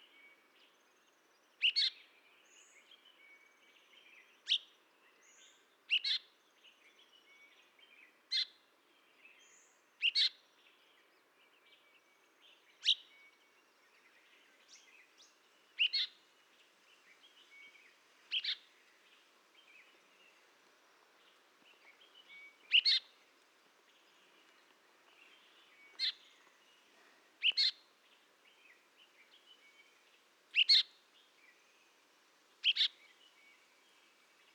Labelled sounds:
Chestnut Bulbul (Hemixos castanonotus)
- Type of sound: song